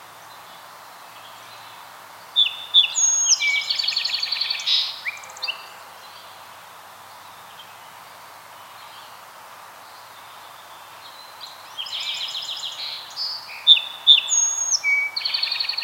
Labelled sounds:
Song Sparrow (Melospiza melodia)
- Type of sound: song